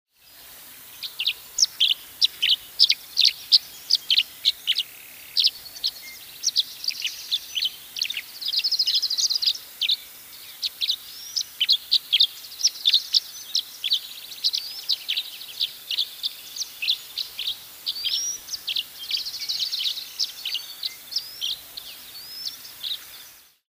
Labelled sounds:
Tree Swallow (Tachycineta bicolor)
- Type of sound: dawn song
- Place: Monument Rd and nearby trails, Tijuana River Valley, San Diego, California, United States
- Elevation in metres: 10
- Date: 2020-04-04 07:16